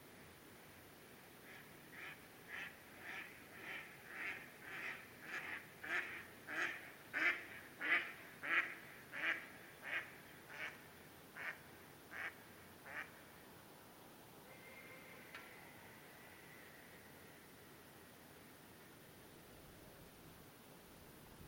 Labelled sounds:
Mallard (Anas platyrhynchos)
- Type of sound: flight call, wingbeats
- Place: Arnhem, Arnhem, Gelderland, Netherlands
- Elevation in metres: 10
- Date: 2015-08-26 01:30